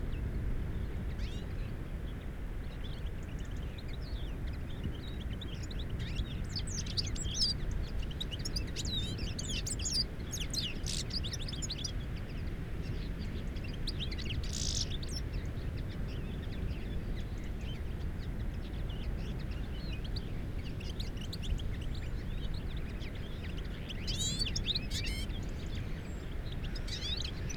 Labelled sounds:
European Goldfinch (Carduelis carduelis)